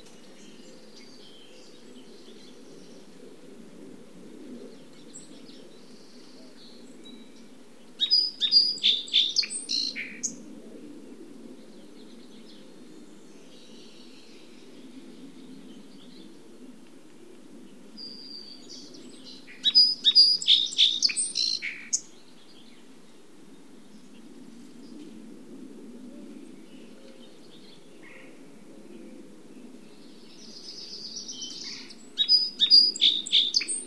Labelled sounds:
Song Sparrow (Melospiza melodia)
- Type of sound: song